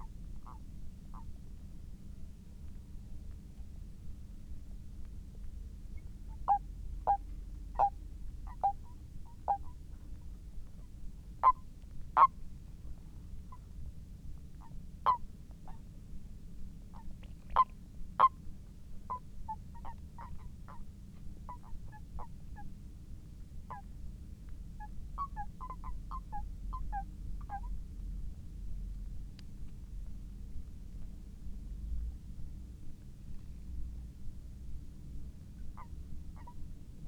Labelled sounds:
Common Toad (Bufo bufo)
- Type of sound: advertisement call